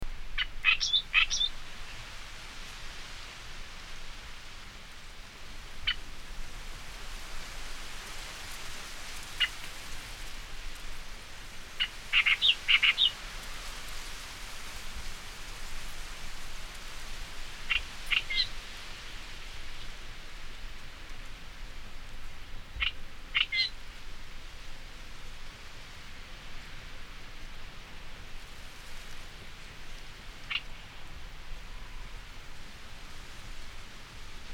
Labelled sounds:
Clamorous Reed Warbler (Acrocephalus stentoreus)
- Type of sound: song
- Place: Fields south of Shuhe, nr Lijiang, Yunnan, China
- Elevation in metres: 2420
- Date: 2012-06-13 11:35
- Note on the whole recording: Calling from inside dense reeds bordering ploughed field. Same bird as XC103700